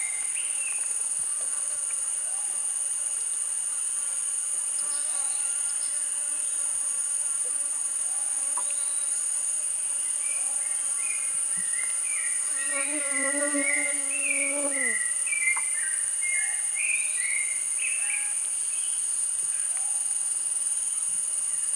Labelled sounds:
Hauxwell's Thrush (Turdus hauxwelli)
- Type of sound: song